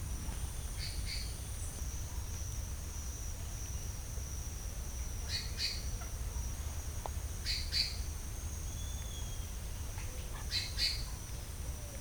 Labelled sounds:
Pale-breasted Thrush (Turdus leucomelas)
- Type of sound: alarm call
- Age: adult
- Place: Araguaína, Tocantins Chácara do Pedro Araujo, Brazil
- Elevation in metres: 220
- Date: 2023-07-11 7:52
- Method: in the hand